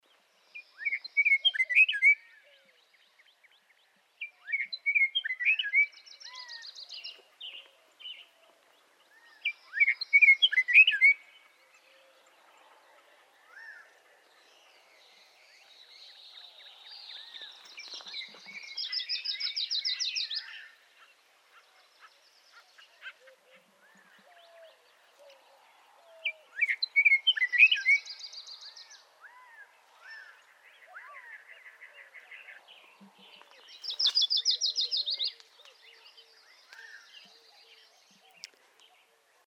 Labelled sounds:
Scott's Oriole (Icterus parisorum)
- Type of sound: song
- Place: Portal, Arizona, United States
- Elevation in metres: 1400
- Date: 2015-05-23 06:45